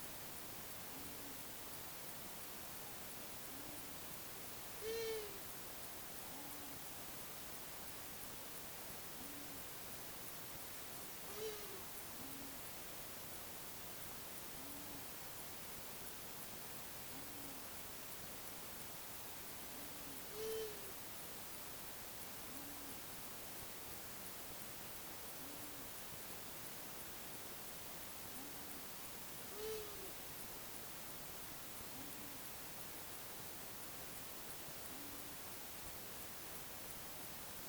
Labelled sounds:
Long-eared Owl (Asio otus)